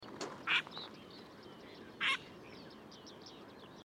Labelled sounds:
Eurasian Teal (Anas crecca)
- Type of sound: alarm call
- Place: Suffolk Coastal District (near Dunwich), Suffolk, England, United Kingdom
- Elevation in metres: 0
- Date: 2016-10-30 12:00